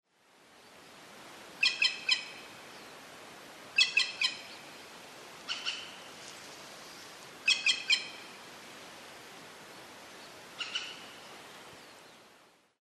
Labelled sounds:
White-tailed Jay (Cyanocorax mystacalis)
- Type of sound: song
- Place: Reserva Ecológica Arenillas, El Oro, Ecuador
- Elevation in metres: 40
- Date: 2016-12-14 09:30